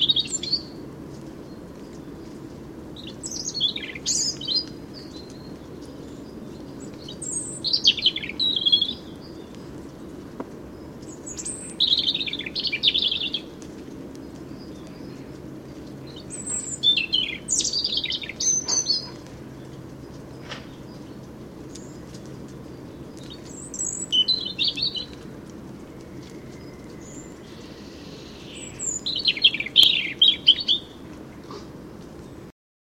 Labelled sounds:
European Robin (Erithacus rubecula)
- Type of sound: song